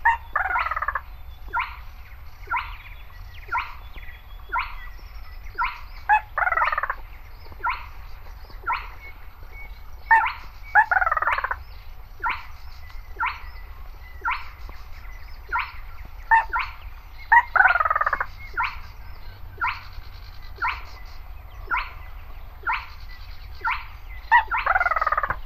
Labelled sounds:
Little Crake (Zapornia parva)
- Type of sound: call